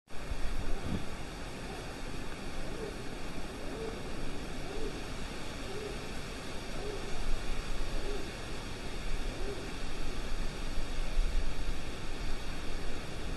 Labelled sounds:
Polynesian Imperial Pigeon (Ducula aurorae)
- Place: Rangiroa, Îles Tuamotu, Îles Tuamotu-Gambier, France
- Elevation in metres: 60
- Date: 2022-03-22 06:50
- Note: Apologies for the rotten quality. Recorded with a cell phone and a tiny portable microphone. Unfortunately my regular recording app no longer worked, so I used the built-in voice recorder app. Therefore file quality would be low even not accounting for lack of proper equipment and skill on the part of the recordist. Note that the location is not exact. It is possible that this recording contains the call of more than 1 individual. This may be the same bird or birds as my other recordings from approximately the same location and time. The bird species was seen in the area at the time, but direct visual contact with the bird(s) being recorded was absent during the period of recording. Closer visualize encounters were had with this species the prior afternoon (but audio wasn't recorded!), so I was familiar with the call/song